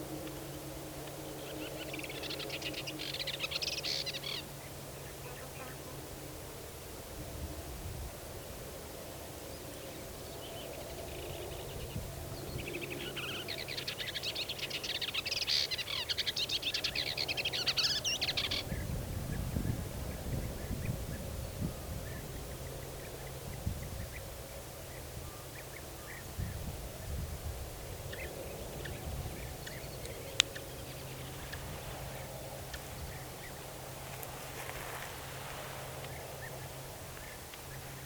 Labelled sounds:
Sykes's Warbler (Iduna rama)
- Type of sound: song